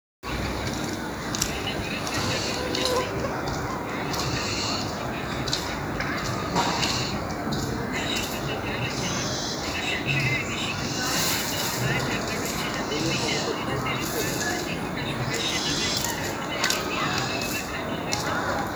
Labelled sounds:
Eastern Barn Owl (Tyto javanica)
- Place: Chennai, Kanchipuram, Tamil Nadu, India
- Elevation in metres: 20
- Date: 2020-04-11 20:00